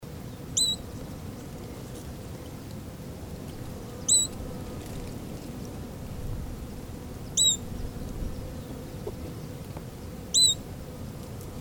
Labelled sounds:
Black-throated Thistletail (Asthenes harterti)
- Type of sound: call
- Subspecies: bejaranoi
- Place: Cochabamba: Corani Aqueduct road 5, Bolivia
- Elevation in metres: 2920
- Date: 2023-01-20 09:18